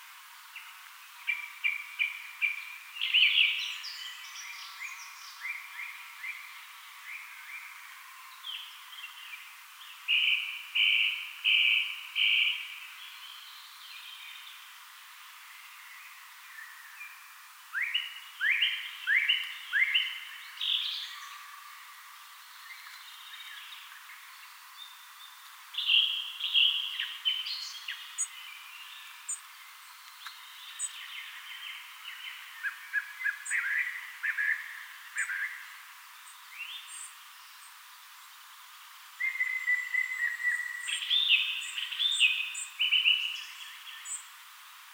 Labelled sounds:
Song Thrush (Turdus philomelos)